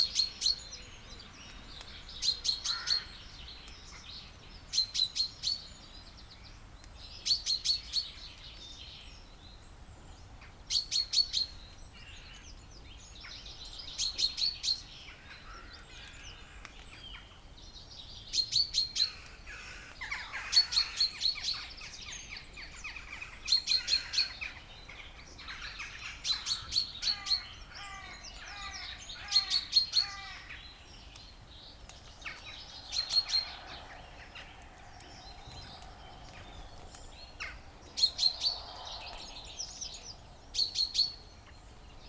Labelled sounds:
Common Chaffinch (Fringilla coelebs)
- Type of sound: call, song
- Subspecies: coelebs
- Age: adult
- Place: Ryedale District, (near Helperthorpe), North Yorkshire, England, United Kingdom
- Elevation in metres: 90
- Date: 2020-02-20 07:12
- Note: Chaffinch call ... song ... Rode lavaliers to LS 14 ... not filtered ... background noise ... rain ... lav mics clipped to twigs ... taken from extended recording